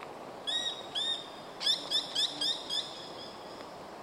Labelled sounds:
Red-cheeked Parrot (Geoffroyus geoffroyi)
- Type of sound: call
- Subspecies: maclennani
- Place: Iron Range National Park (near Lockhart), Queensland, Australia
- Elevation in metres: 40
- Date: 2021-01-17 16:30
- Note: 3 birds sat in trees along main road by Claudie River